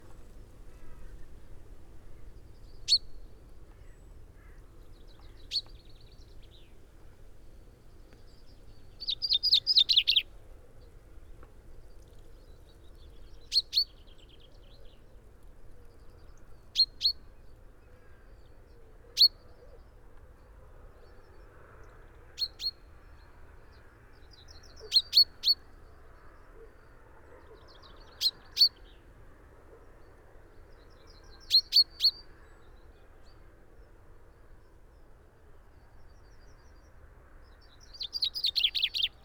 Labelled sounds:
Common Chaffinch (Fringilla coelebs)
- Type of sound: song
- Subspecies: coelebs
- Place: Ryedale District, (near Helperthorpe), North Yorkshire, England, United Kingdom
- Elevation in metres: 80
- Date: 2019-02-17 07:58